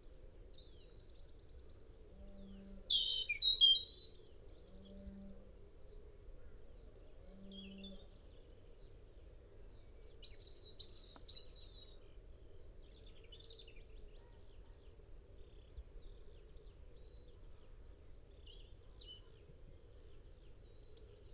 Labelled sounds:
European Robin (Erithacus rubecula)
- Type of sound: song